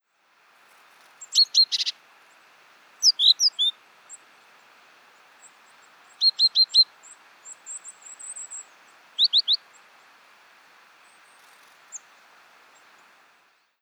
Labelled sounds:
Great Tit (Parus major)
- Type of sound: flight call
- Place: Kalana, Hiiumaa vald, Hiiu maakond, Estonia
- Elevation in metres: 0
- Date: 2021-10-24 09:00
- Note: Migrant stopping at windy headland. HPF NR